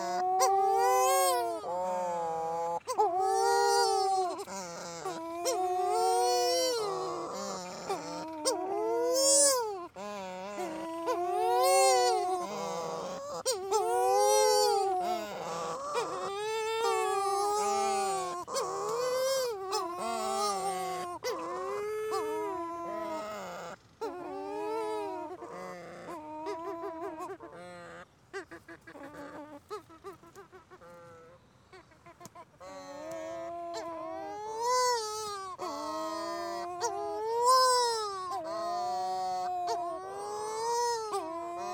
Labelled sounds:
Wedge-tailed Shearwater (Ardenna pacifica)
- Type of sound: call